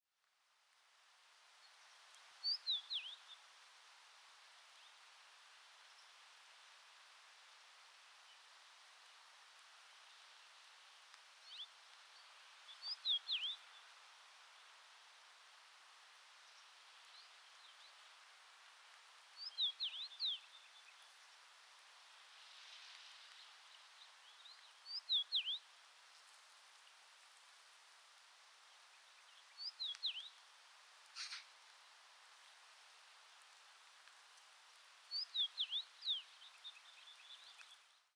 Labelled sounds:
Common Rosefinch (Carpodacus erythrinus)
- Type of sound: song
- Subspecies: ferghanensis
- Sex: male
- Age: adult
- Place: Gunt, Шуғнон, Вилояти Мухтори Кӯҳистони Бадахшон, Tajikistan
- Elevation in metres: 2900
- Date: 2022-06-17 09:00